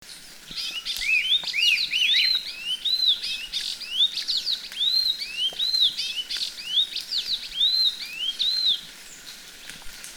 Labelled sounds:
Azure-shouldered Tanager (Thraupis cyanoptera)
- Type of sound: song
- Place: São Miguel Arcanjo, São Paulo, Brazil
- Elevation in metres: 800
- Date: 2017-10-26 07:00